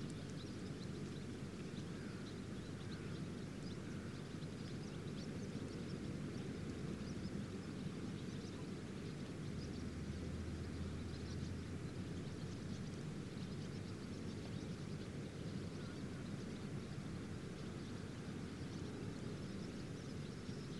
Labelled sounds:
Barn Swallow (Hirundo rustica)
- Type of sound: call